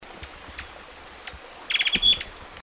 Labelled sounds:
Long-tailed Sibia (Heterophasia picaoides)
- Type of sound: call
- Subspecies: picaoides
- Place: Narphung, Trashigang, Bhutan
- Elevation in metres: 2100
- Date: 2012-11-21 11:00
- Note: One of several birds moving about the edge of the road in open forest